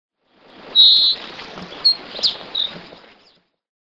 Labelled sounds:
Grassland Sparrow (Ammodramus humeralis)
- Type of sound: song
- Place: Parque Consciência Negra, São Paulo, SP, Brazil
- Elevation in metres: 750
- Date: 2008-09-12 10:40